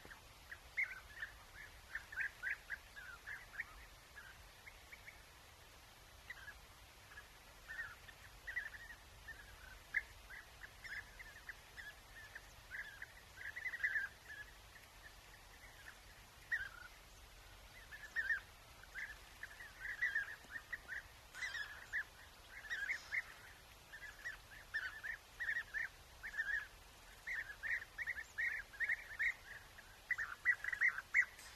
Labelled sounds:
European Bee-eater (Merops apiaster)